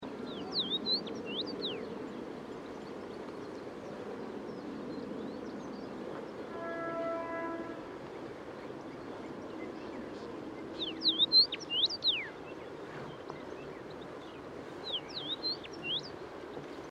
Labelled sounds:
Common Rosefinch (Carpodacus erythrinus)
- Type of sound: song
- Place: London Borough of Waltham Forest (near London), Greater London, England, United Kingdom
- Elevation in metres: 10
- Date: 2016-07-07 09:30